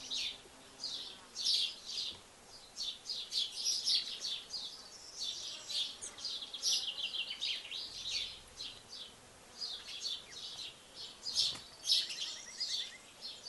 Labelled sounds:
House Sparrow (Passer domesticus)